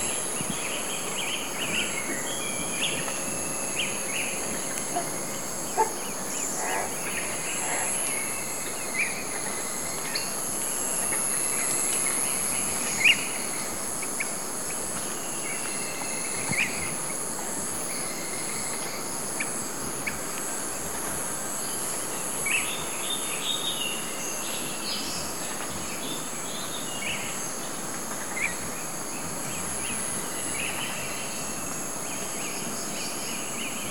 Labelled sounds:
Blue-throated Bee-eater (Merops viridis)
- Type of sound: flight call